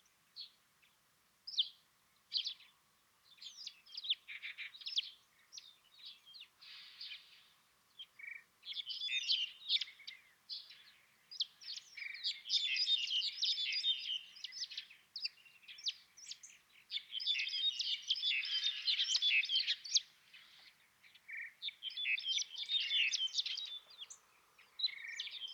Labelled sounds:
Black-collared Starling (Gracupica nigricollis)
- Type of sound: song